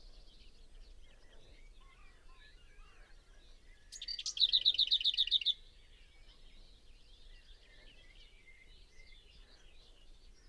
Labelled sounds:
Lesser Whitethroat (Curruca curruca)
- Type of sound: song